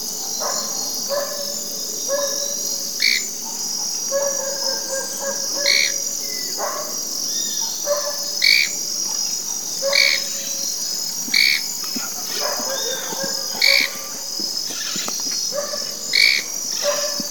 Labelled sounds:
Acre Tody-Tyrant (Hemitriccus cohnhafti)
- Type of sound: call